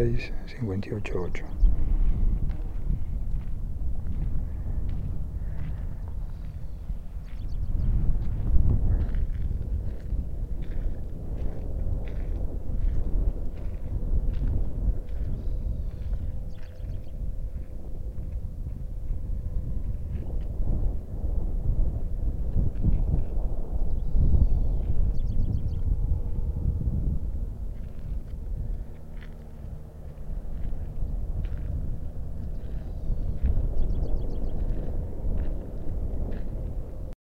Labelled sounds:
Puna Pipit (Anthus brevirostris)
- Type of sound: song